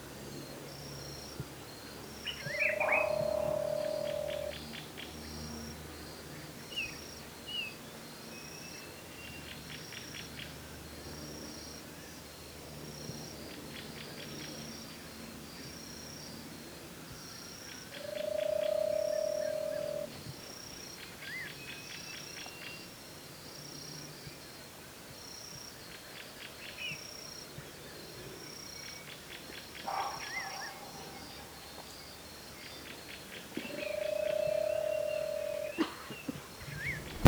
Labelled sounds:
Yellow-spotted Barbet (Buccanodon duchaillui)
- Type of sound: song
- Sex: male
- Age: adult
- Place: Kakamega Forest Reserve, Kenya
- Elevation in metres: 1600
- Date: 2023-06-05 07:00